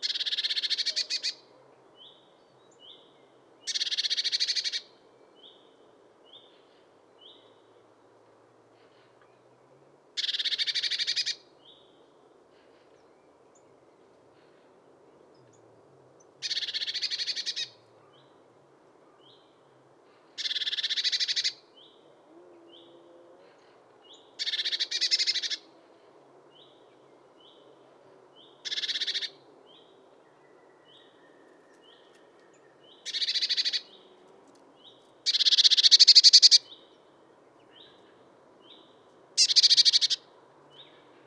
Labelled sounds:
Eurasian Blue Tit (Cyanistes caeruleus)
- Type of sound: alarm call